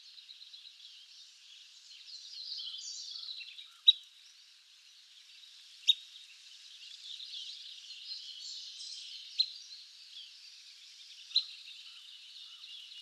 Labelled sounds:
Hammond's Flycatcher (Empidonax hammondii)
- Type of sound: call